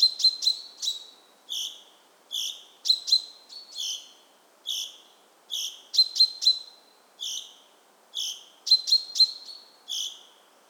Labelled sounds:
Common Chaffinch (Fringilla coelebs)